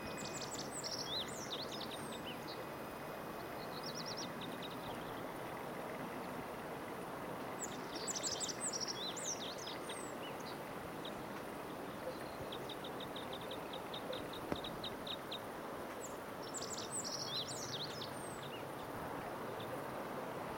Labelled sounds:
Rock Bunting (Emberiza cia)
- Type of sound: song
- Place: La Salle-les-Alpes, Hautes-Alpes, Provence-Alpes-Côte d'Azur, France
- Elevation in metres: 2300
- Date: 2019-06-26 08:30